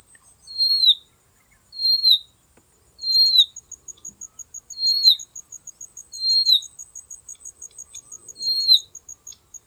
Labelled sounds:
Siberian Rubythroat (Calliope calliope)
- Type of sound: call
- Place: Thap Yao (near Bangkok), Lat Krabang, Krung Thep Maha Nakhon, Thailand
- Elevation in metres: 0
- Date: 2023-11-19 16:29